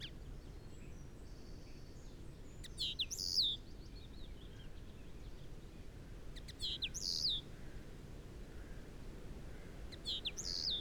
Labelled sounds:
Common Linnet (Linaria cannabina)
- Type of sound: song
- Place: Ryedale District (near West Heslerton), North Yorkshire, England, United Kingdom
- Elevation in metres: 140
- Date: 2017-05-03 07:54